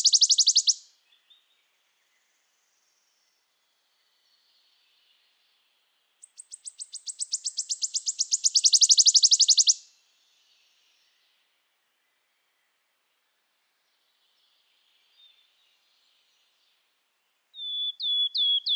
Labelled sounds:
Wood Warbler (Phylloscopus sibilatrix)
- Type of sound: song